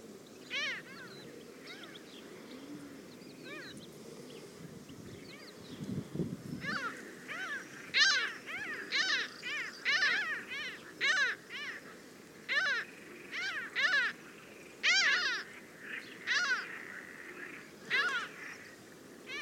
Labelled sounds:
Mediterranean Gull (Ichthyaetus melanocephalus)